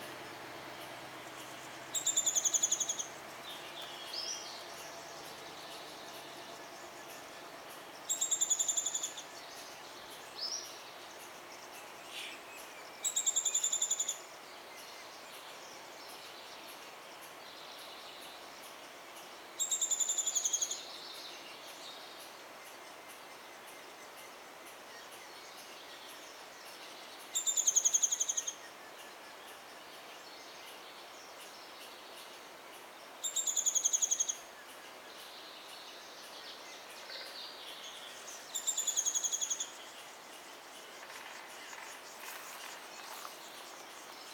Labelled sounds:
Downy Woodpecker (Dryobates pubescens)
- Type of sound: begging call
- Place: Endovalley in RMNP, Larimer Cty, Colorado, United States
- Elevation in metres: 2600
- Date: 2020-07-06 6:31